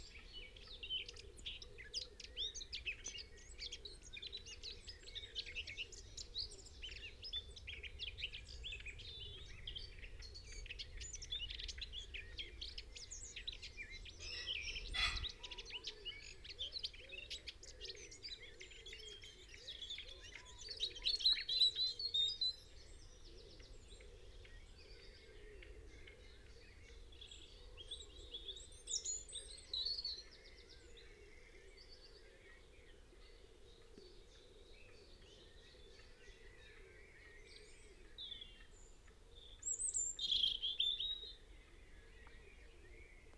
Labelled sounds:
Eurasian Blackcap (Sylvia atricapilla)
- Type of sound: song
- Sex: male
- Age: adult
- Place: Ryedale District (near West Lutton), North Yorkshire, England, United Kingdom
- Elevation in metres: 100
- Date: 2021-05-02 06:21